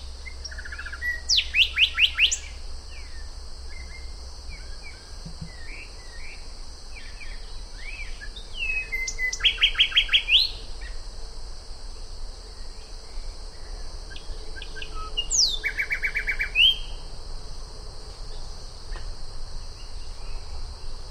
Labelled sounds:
Sinaloa Wren (Thryophilus sinaloa)
- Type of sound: song